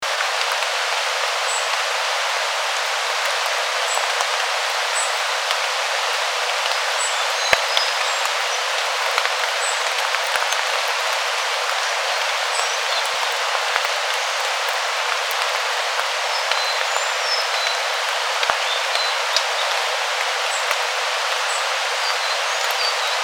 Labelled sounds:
Asian Brown Flycatcher (Muscicapa dauurica)
- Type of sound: call, song
- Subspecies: latirostris
- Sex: male
- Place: Asahidake Ski LIft, bottom, Hokkaido Prefecture, Japan
- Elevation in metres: 1100
- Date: 2013-06-21 16:40
- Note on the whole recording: Feeding at low levels along fairly fast flowing stream